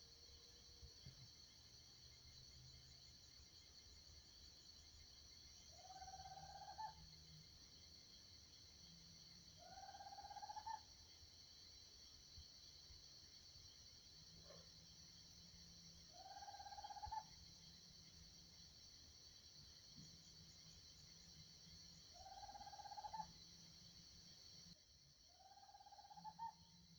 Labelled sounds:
Tropical Screech Owl (Megascops choliba)
- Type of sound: song